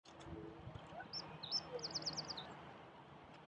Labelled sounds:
Common Reed Bunting (Emberiza schoeniclus)
- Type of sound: song
- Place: Seedorf, Uri, Uri, Switzerland
- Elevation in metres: 440
- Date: 2017-03-14 11:00